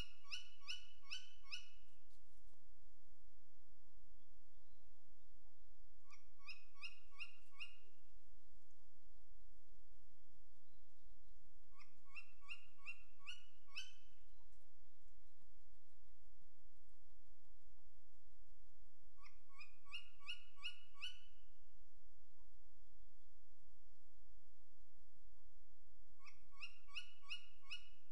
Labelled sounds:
Tawny Owl (Strix aluco)
- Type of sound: call